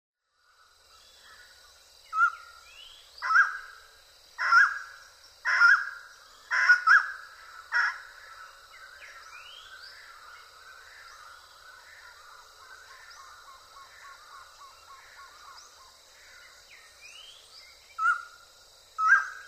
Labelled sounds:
Buffy-crowned Wood Partridge (Dendrortyx leucophrys)
- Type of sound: song
- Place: Finca El Zur, Escuintla, Guatemala
- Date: 2024-02-10 07:30